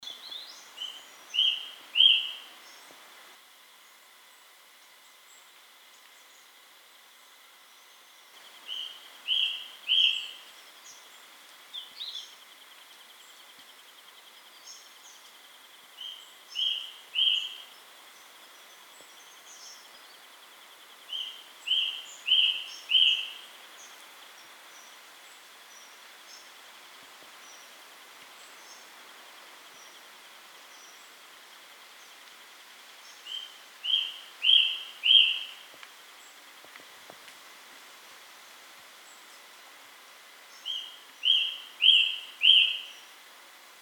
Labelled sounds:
Rusty-breasted Cuckoo (Cacomantis sepulcralis)
- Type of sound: song
- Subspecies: virescens
- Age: adult
- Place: Wolo, Kolaka Regency, South East Sulawesi, Indonesia
- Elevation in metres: 2100
- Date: 2018-09-20 11:37